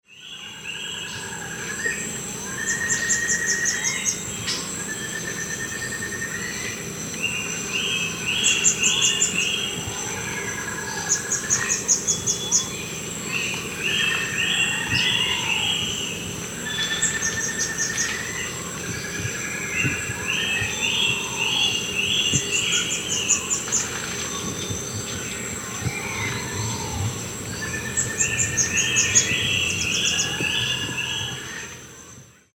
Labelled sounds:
Checker-throated Stipplethroat (Epinecrophylla fulviventris)
- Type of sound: song
- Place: Esmeraldas: trail with new camp after Inefan trail, Ecuador
- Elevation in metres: 910
- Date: 1996-11-14 10:40